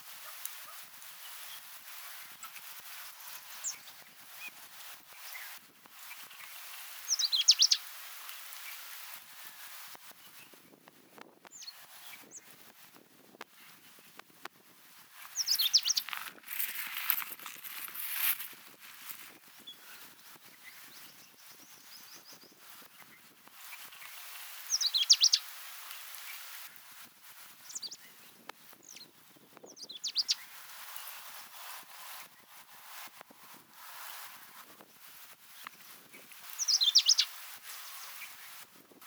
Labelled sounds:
Indian Robin (Copsychus fulicatus)
- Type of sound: call